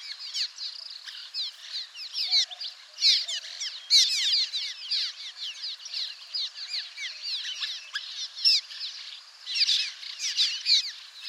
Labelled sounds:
American Cliff Swallow (Petrochelidon pyrrhonota)
- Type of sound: call